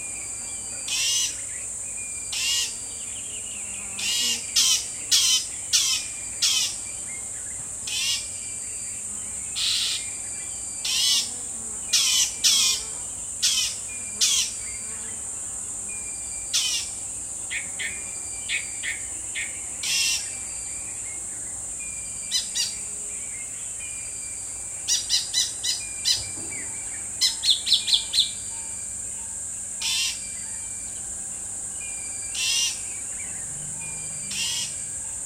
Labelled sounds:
Fork-tailed Drongo (Dicrurus adsimilis)
- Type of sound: song